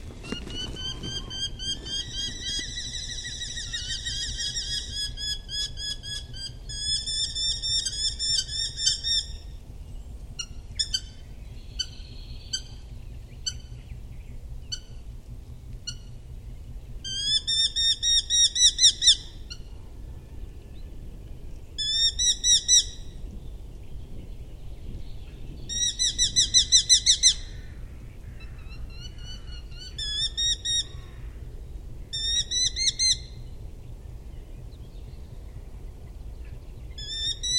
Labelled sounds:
Eurasian Hobby (Falco subbuteo)
- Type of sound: song
- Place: ---, Sweden
- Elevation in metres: 10
- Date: 2019-05-10 10:40